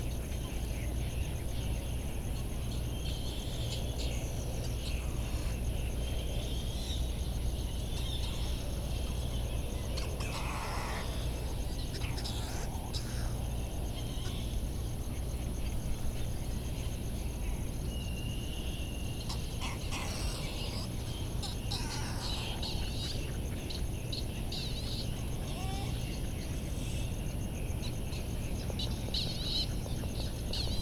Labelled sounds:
Bonin Petrel (Pterodroma hypoleuca)